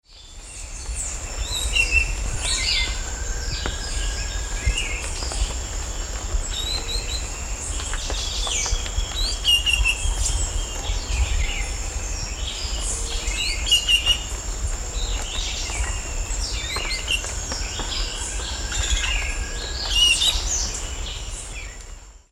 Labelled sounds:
Cinnamon Woodpecker (Celeus loricatus)
- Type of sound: begging call
- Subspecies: loricatus
- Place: Esmeraldas: Playa de Oro, village and vicinity, Río Santiago, Ecuador
- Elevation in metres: 60